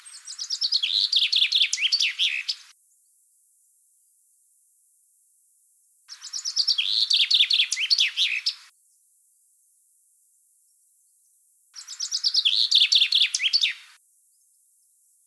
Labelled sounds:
Common Chaffinch (Fringilla coelebs)
- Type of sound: song
- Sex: male
- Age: adult
- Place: Irdning, Liezen, Steiermark, Austria
- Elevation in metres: 700
- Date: 2023-03-08 10:00